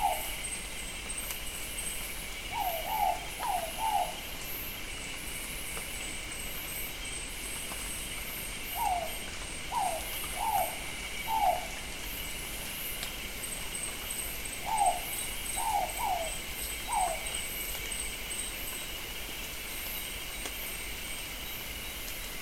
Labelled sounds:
Papuan Boobook (Ninox theomacha)
- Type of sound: song